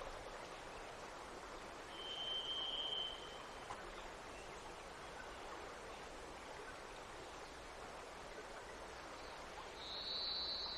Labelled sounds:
Varied Thrush (Ixoreus naevius)
- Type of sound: song